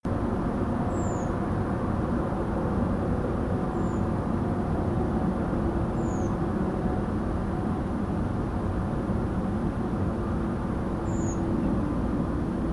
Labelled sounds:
Redwing (Turdus iliacus)
- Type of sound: flight call
- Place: Châlons-en-Champagne, Marne, Grand Est, France
- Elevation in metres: 80
- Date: 2018-10-04 04:00